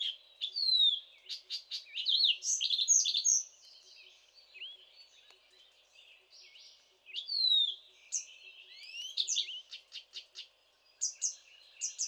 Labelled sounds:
Blyth's Reed Warbler (Acrocephalus dumetorum)
- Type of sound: song